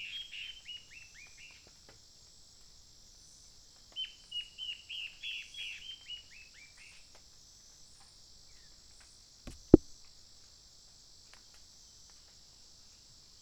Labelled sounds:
Peruvian Warbling Antbird (Hypocnemis peruviana)
- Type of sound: song